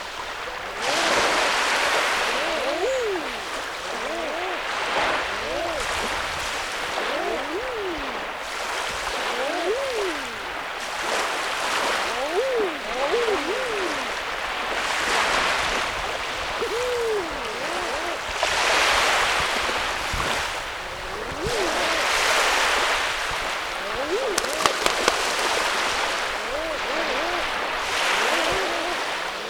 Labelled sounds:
Common Eider (Somateria mollissima)
- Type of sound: song